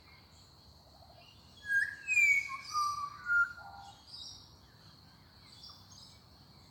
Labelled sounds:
Pied Butcherbird (Cracticus nigrogularis)
- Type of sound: call
- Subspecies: nigrogularis
- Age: adult
- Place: Aspley, Brisbane City, Queensland, Australia
- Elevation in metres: 30
- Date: 2019-12-12 06:38